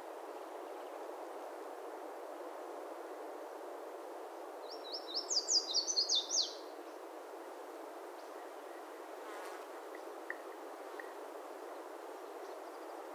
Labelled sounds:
Red-faced Warbler (Cardellina rubrifrons)
- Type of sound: song